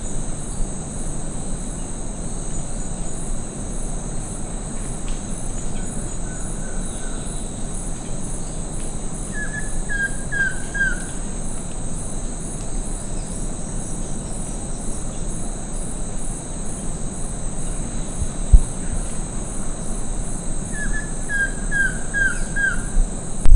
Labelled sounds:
Collared Trogon (Trogon collaris)
- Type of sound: song